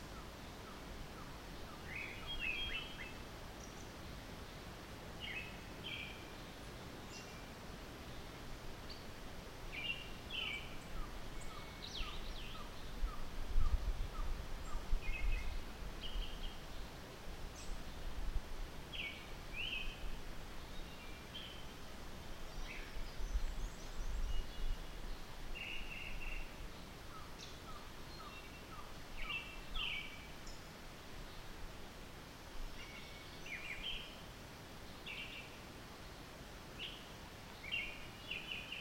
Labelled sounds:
Black Thrush (Turdus infuscatus)
- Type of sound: song